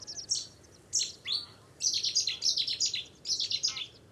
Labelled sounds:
Cetti's Warbler (Cettia cetti)
- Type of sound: song
- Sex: male
- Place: Arrondissement de Rochefort (near Moëze), Charente-Maritime, Nouvelle-Aquitaine, France
- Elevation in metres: 0
- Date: 2020-10-24